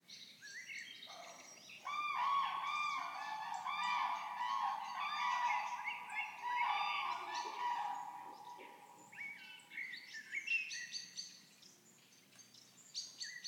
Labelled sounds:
Common Crane (Grus grus)
- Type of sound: duet
- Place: Gmina Urszulin (near Wólka Wytycka), Włodawa County, Lublin Voivodeship, Poland
- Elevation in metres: 170
- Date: 2024-03-20 18:15